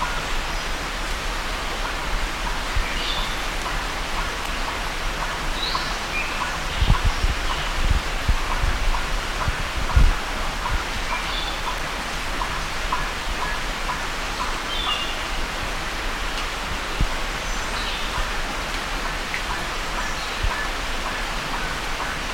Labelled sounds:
Cauca Guan (Penelope perspicax)